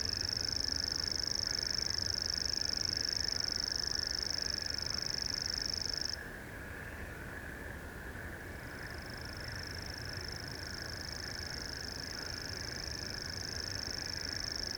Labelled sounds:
Common Grasshopper Warbler (Locustella naevia)
- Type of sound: song